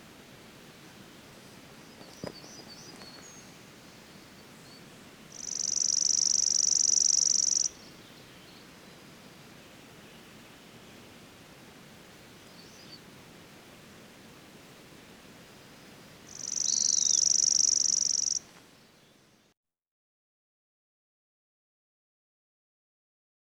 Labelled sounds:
Chipping Sparrow (Spizella passerina)
- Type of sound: song